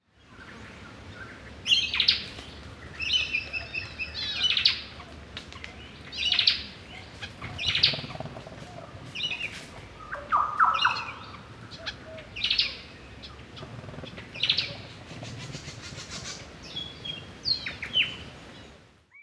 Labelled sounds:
White-browed Robin (Poecilodryas superciliosa)
- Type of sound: call, song
- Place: Coen River, Oyala Thumotang National Park, Queensland, Australia
- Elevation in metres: 80
- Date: 2018-08-30 08:00